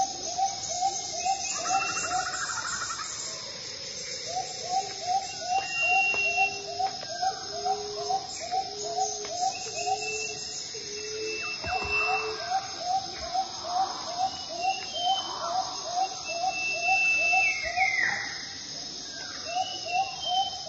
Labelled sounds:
Amboyna Cuckoo-Dove (Macropygia amboinensis)
- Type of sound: song